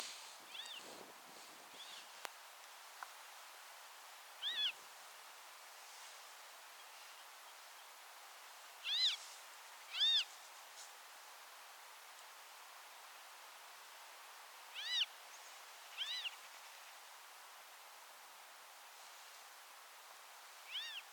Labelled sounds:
Western Marsh Harrier (Circus aeruginosus)
- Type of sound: call, flight call
- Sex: female, male
- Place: London Borough of Havering (near London), Greater London, England, United Kingdom
- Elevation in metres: 0
- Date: 2022-01-01 08:24
- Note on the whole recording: 5 Marsh Harriers interacting and displaying above my head at dawn as they came out of roost. Quite incredible. Slight noise reduction used to filter out traffic noise